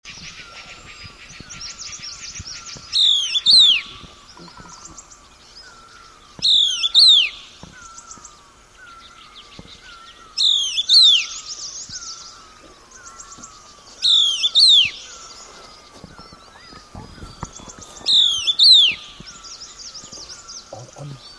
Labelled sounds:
Bhutan Laughingthrush (Trochalopteron imbricatum)
- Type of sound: song
- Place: Eagles Nest Lama Camp, India
- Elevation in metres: 2700
- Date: 2013-04-04 08:30